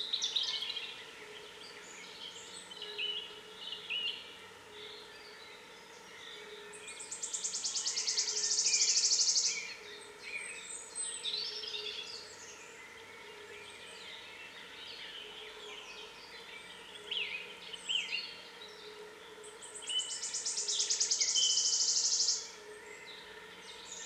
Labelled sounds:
Wood Warbler (Phylloscopus sibilatrix)
- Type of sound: song